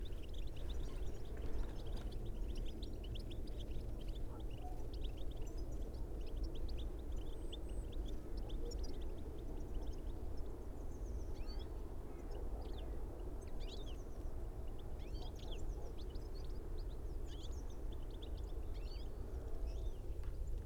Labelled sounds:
European Goldfinch (Carduelis carduelis)
- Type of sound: call, flight call
- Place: Ryedale District (near West Lutton), North Yorkshire, England, United Kingdom
- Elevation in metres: 100
- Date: 2016-01-13 09:10
- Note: Goldfinch flock calls ... not filtered ... parabolic ... background noise